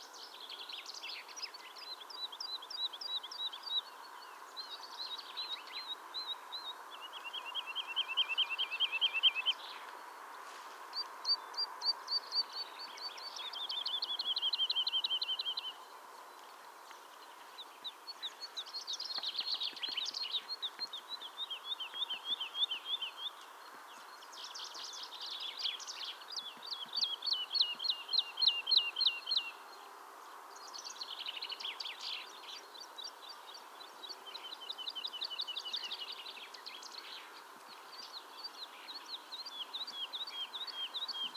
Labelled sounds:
Woodlark (Lullula arborea)
- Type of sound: song